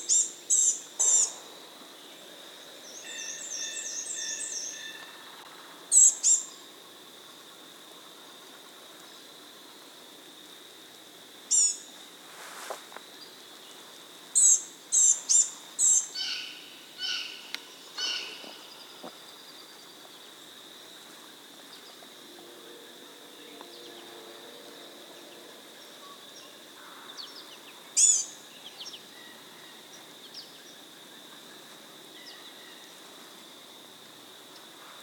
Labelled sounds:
Blue-grey Gnatcatcher (Polioptila caerulea)
- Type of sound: call